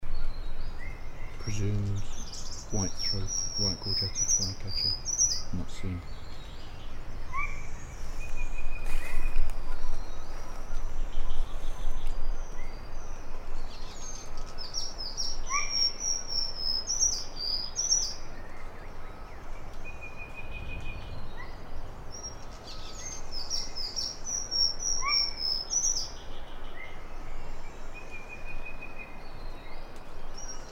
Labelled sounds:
White-gorgeted Flycatcher (Anthipes monileger)
- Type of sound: song
- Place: Eaglenest Wildlife Sanctuary, Arunachal Pradesh, India
- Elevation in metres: 1300
- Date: 2011-04-19 07:30